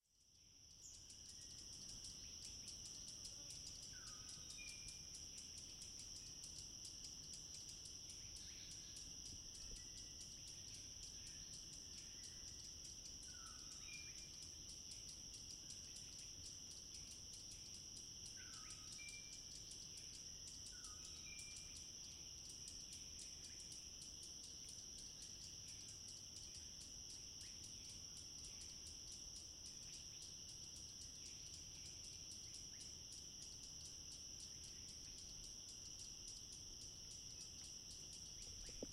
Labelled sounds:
Andaman Flowerpecker (Dicaeum virescens)
- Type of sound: call
- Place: South Andaman, Andaman and Nicobar Islands, India
- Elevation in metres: 180
- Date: 2016-10-27 07:00
- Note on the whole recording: At least 3 or 4 birds attending 'mistletoe' plant as epiphyte on major bough on large tree above road. Giving incessant typical flowerpecker contact calls